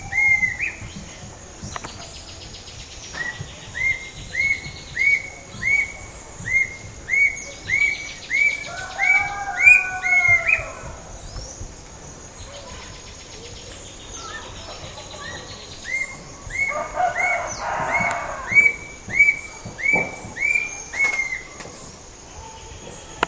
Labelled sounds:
Ochraceous Attila (Attila torridus)
- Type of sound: song